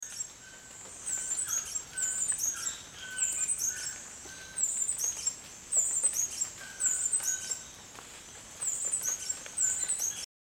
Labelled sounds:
Little Hermit (Phaethornis longuemareus)
- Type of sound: lekking
- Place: Hacienda Vuelta Larga, Venezuela
- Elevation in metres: 70
- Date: 2012-08-07
- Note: This ID of this recording has not yet been independently confirmed calling 5 meters of forest edge